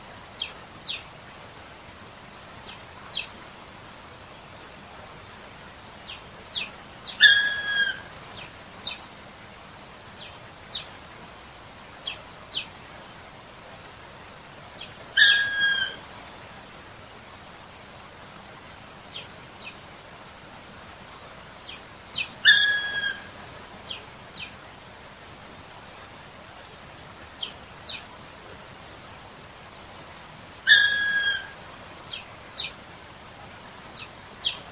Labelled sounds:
Black Woodpecker (Dryocopus martius)